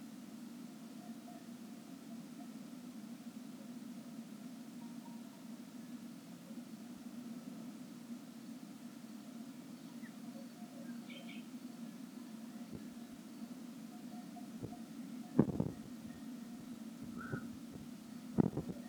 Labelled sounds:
Black-crowned Night Heron (Nycticorax nycticorax)
- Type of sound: nocturnal flight call